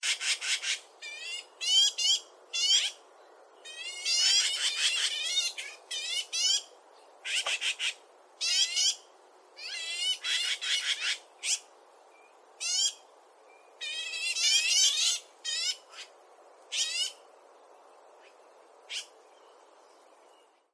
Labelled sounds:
Yellow-billed Magpie (Pica nuttalli)
- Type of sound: call
- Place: Putah Creek Riparian Area, Davis, Yolo Cty, California, United States
- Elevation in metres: 20
- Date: 2020-06-04 06:30